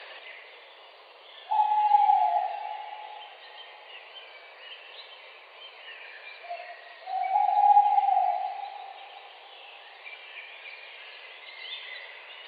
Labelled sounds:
Tawny Owl (Strix aluco)
- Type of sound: call
- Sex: male
- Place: Fischach (near Augsburg), Schwaben, Bayern, Germany
- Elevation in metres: 500
- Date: 2016-06-16 04:30
- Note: "call?" -- in a young beech wood (in mixed forest) -- sound was trapped .(hab.AA) ...vielen dank an 'katha u. max', die meinen recorder vorort brachten!